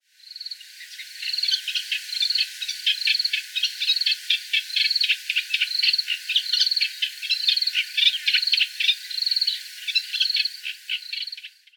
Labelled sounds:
African Reed Warbler (Acrocephalus baeticatus)
- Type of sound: song
- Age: adult
- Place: City of Matlosana (near Orkney), Northern Free State, Free State, South Africa
- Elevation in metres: 1300
- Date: 2020-11-15 15:30
- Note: Singing from thick reed bed